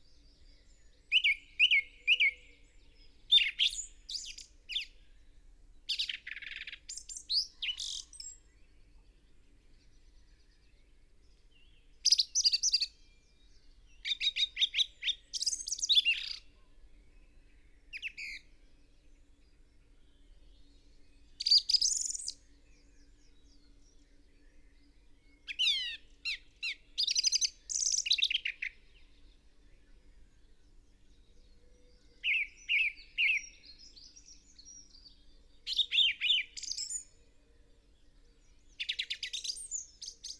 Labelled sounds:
Song Thrush (Turdus philomelos)
- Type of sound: song